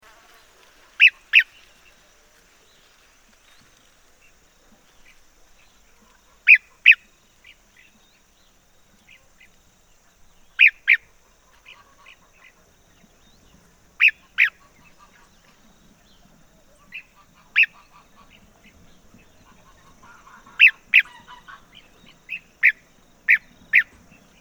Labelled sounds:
Maranon Crescentchest (Melanopareia maranonica)
- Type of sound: call
- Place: Pucapamba, Zamora-Chinchipe, Ecuador
- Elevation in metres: 1100
- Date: 2012-04-09 09:45
- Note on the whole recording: response to playback from a bird skulking around a small shrub in a grassy field margin